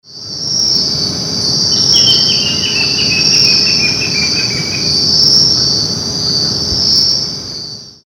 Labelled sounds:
Strong-billed Woodcreeper (Xiphocolaptes promeropirhynchus)
- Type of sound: song
- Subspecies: orenocensis
- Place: Morona-Santiago: e-slope Cord. de Cutucú: Uuntsuants, Ecuador
- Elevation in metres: 940
- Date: 2002-01-27 18:40